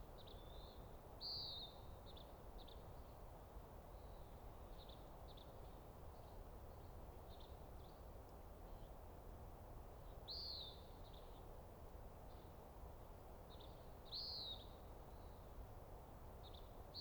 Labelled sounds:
Western Wood Pewee (Contopus sordidulus)
- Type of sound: call